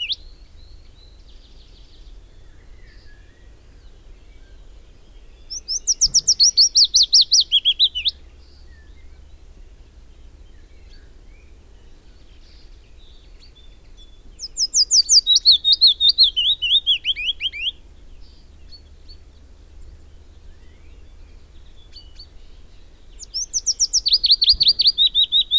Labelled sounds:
Willow Warbler (Phylloscopus trochilus)
- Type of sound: song